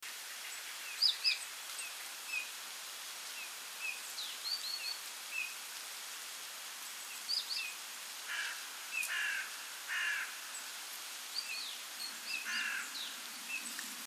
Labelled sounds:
Great Tit (Parus major)
- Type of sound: call, flight call
- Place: Eriskircher Ried Friedrichshafen, Germany
- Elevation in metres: 400
- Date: 2013-01-20 12:30
- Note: winter migration call of a northern bird from invasion autumn 2012, record filtered